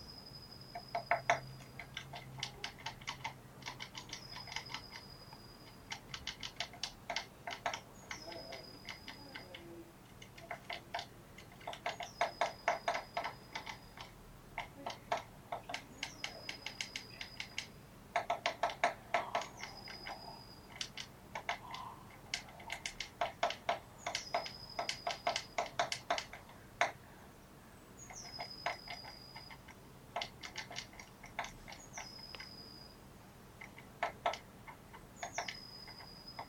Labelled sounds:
Eurasian Blue Tit (Cyanistes caeruleus)
- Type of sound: Tapping